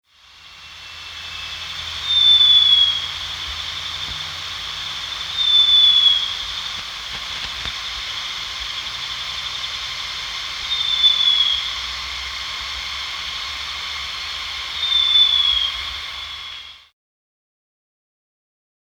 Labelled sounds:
Eyebrowed Wren-Babbler (Napothera epilepidota)
- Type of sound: song
- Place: Doi Inthanon, Thailand
- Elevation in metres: 2000